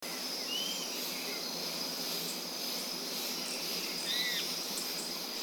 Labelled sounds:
Variable Oriole (Icterus pyrrhopterus)
- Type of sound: call
- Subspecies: valenciobuenoi
- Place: Três Lagoas, Mato Grosso do Sul, Brazil
- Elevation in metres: 320
- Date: 2016-10-20 07:00
- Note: FCF1943 - Fonoteca Casa da Floresta